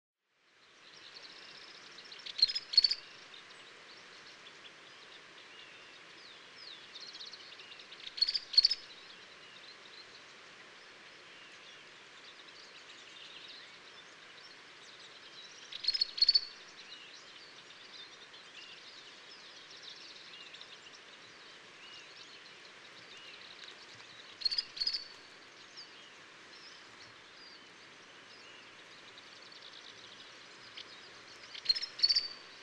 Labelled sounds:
Patagonian Forest Earthcreeper (Upucerthia saturatior)
- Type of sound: song
- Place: Termas de Chillan, VIII Región, Chile
- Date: 2018-12-01 20:00